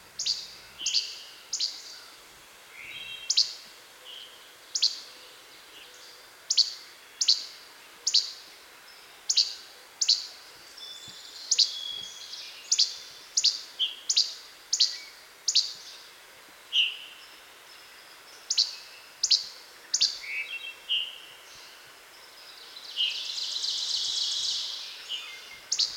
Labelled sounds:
Least Flycatcher (Empidonax minimus)
- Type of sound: song